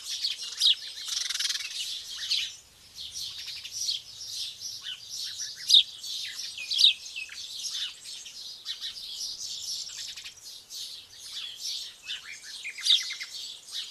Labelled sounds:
House Sparrow (Passer domesticus)